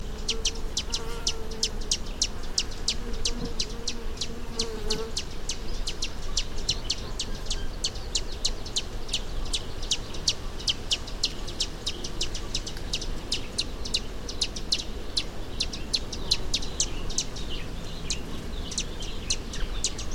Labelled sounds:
Rufous-capped Brushfinch (Atlapetes pileatus)
- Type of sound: call
- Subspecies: pileatus
- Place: Aquila, Veracruz, Mexico
- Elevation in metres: 2100
- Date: 2015-08-02 08:00